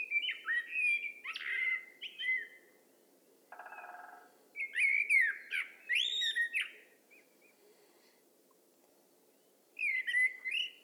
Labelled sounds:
Common Blackbird (Turdus merula)
- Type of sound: song